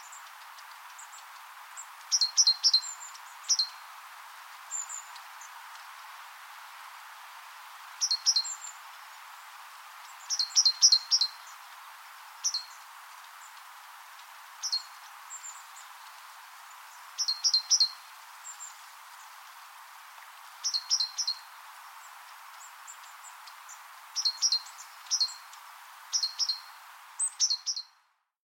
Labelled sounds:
Great Tit (Parus major)
- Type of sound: call